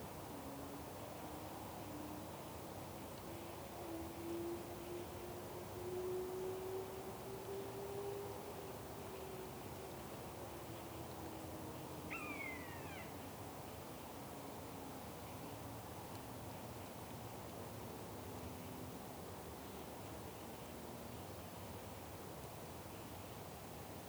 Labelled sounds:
Eurasian Jay (Garrulus glandarius)
- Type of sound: call